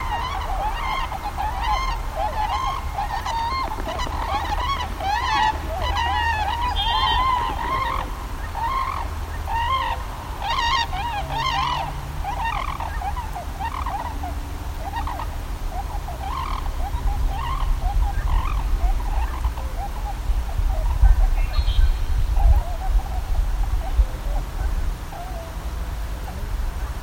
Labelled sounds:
Tundra Swan (Cygnus columbianus)
- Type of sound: call
- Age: adult
- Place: Cathlamet, Wahkiakum County, Washington, United States
- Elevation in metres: 0
- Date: 2021-01-17 12:04
- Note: There were half a dozen Tundra Swans already in the water, and this was the sound of the greetings when another half dozen Tundra Swans flew in and landed nearby. Recorded with Voice Record Pro on iPhone7, normalized to -3dB and converted to mp3. Beginning and end trimmed to remove noises by the recordist but otherwise no modifications